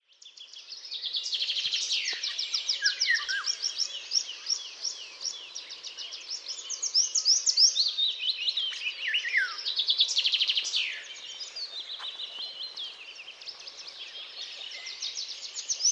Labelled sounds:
Eurasian Golden Oriole (Oriolus oriolus)
- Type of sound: call, song
- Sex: male
- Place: Castricum, Castricum, Noord-Holland, Netherlands
- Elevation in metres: 10
- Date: 2020-05-21 5:44